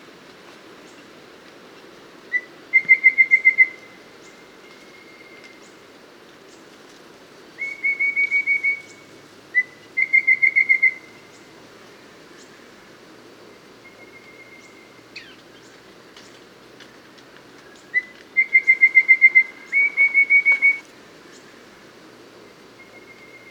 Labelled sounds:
Golden Babbler (Cyanoderma chrysaeum)
- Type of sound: song